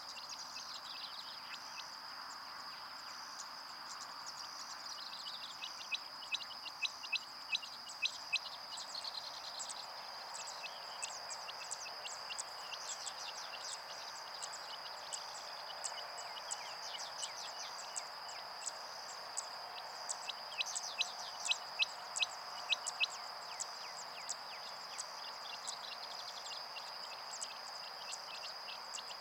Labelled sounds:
Harlequin Quail (Coturnix delegorguei)
- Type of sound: song